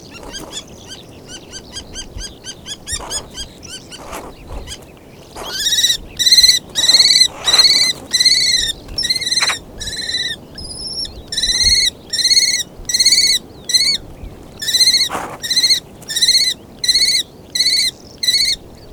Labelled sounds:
Common Kestrel (Falco tinnunculus)